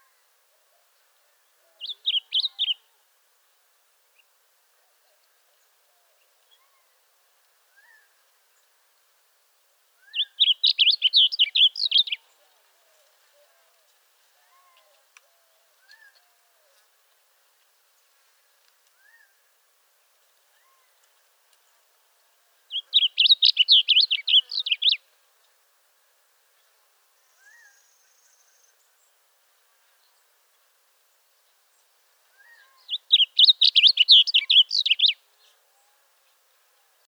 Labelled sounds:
Blue Grosbeak (Passerina caerulea)
- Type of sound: song